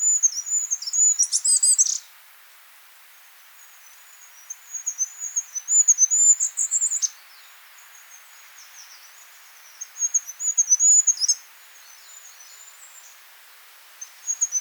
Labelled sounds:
Goldcrest (Regulus regulus)
- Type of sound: song